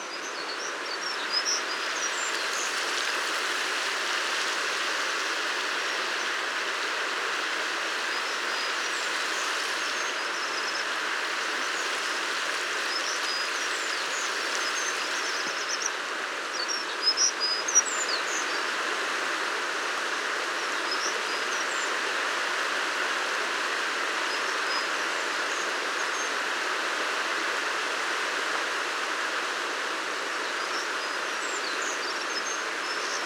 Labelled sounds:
Plumbeous Water Redstart (Phoenicurus fuliginosus)
- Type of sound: song
- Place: Dajia River, Taiwan
- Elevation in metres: 1700
- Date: 2020-01-21 10:00